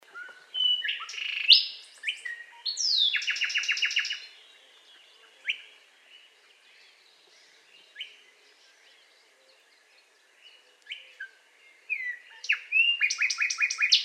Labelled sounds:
Sinaloa Wren (Thryophilus sinaloa)
- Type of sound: song
- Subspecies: cinereus
- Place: Cañón Cieneguilla, Alamos, Sonora, MX, Mexico
- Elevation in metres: 400
- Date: 2018-07-22 05:28
- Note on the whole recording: in the first minute I suspect it is the mate that answers several times, but I don't know